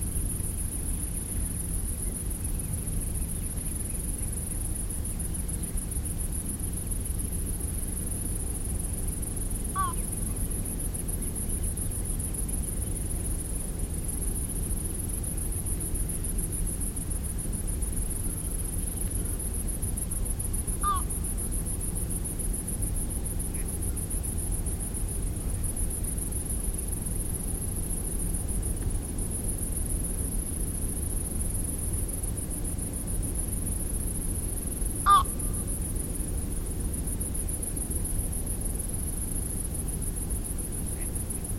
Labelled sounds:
Eurasian Bittern (Botaurus stellaris)
- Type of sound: nocturnal flight call